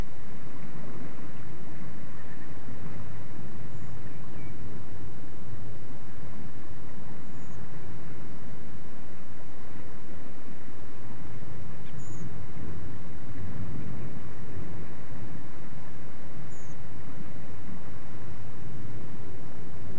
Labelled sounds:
Redwing (Turdus iliacus)
- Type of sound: nocturnal flight call
- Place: Ballyvoge, Cork, County Cork, Ireland
- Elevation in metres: 50
- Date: 2021-10-20 04:00